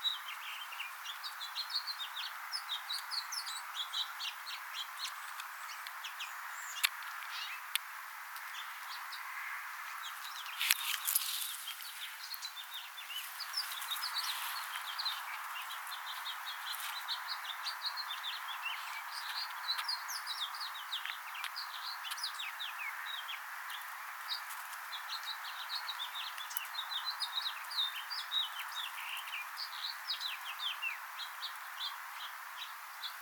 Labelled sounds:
House Finch (Haemorhous mexicanus)
- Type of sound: call